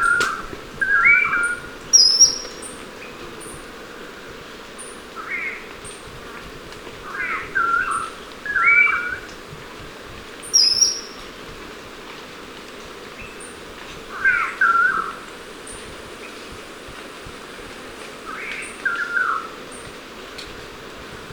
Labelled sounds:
Ochre-lored Flatbill (Tolmomyias flaviventris)
- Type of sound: song